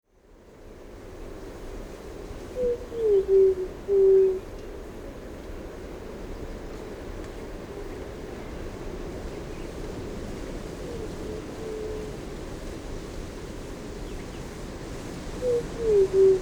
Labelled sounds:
Caribbean Dove (Leptotila jamaicensis)
- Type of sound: song
- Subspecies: gaumeri
- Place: Cozumel Island, Mexico
- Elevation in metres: 10
- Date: 2008-07-14 07:00